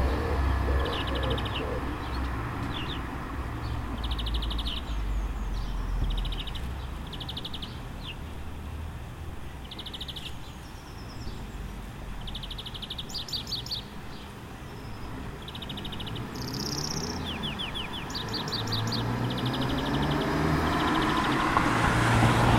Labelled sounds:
European Greenfinch (Chloris chloris)
- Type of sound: song